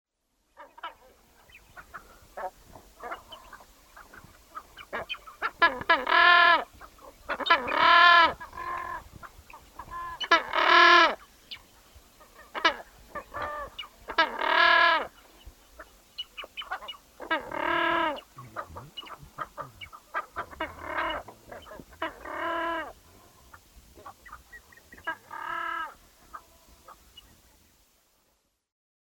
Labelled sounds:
Upland Goose (Chloephaga picta)
- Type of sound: call
- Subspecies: picta
- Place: San Cayetano, Pcia. Buenos Aires, Argentina
- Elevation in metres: 60